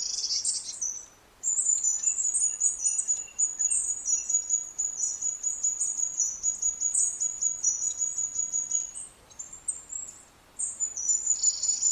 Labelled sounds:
Long-tailed Tit (Aegithalos caudatus)